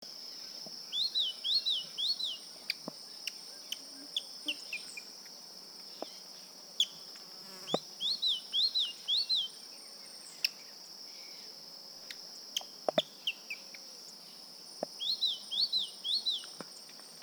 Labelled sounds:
Masked Gnatcatcher (Polioptila dumicola)
- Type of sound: song
- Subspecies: berlepschi
- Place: Água Clara, Mato Grosso do Sul, Brazil
- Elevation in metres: 320
- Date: 2013-11-08 06:30
- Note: FCF0853 - Fonoteca Casa da Floresta